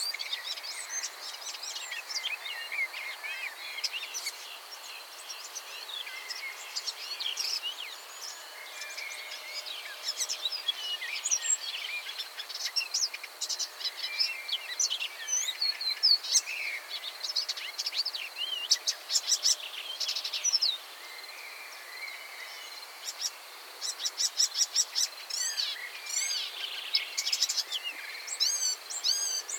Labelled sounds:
Icterine Warbler (Hippolais icterina)
- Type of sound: song